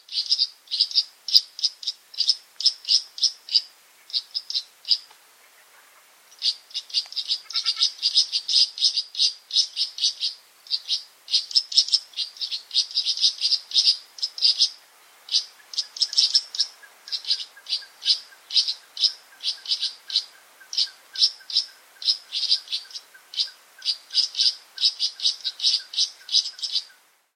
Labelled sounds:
Speckled Mousebird (Colius striatus)
- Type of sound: alarm call, call
- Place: Southwell, near Port Alfred, Eastern Cape, South Africa
- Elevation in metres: 260
- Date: 2022-03-25 14:55
- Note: Group calling in a thicket, presumably alarmed at a snake or some other unseen predator